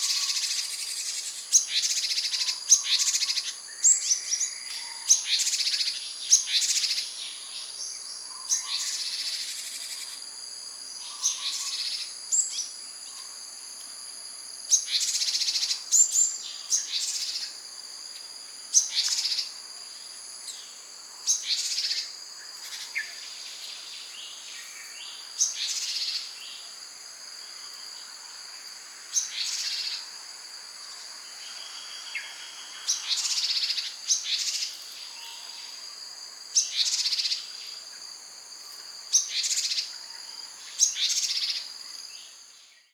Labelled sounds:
Cinereous Tit (Parus cinereus)
- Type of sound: alarm call